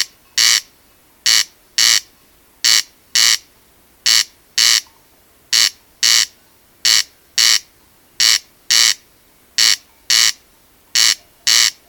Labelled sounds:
Corn Crake (Crex crex)
- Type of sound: song